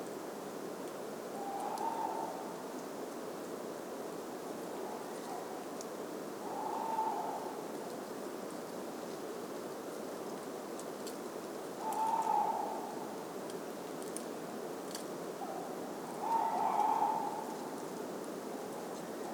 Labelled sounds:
Tawny Owl (Strix aluco)
- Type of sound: song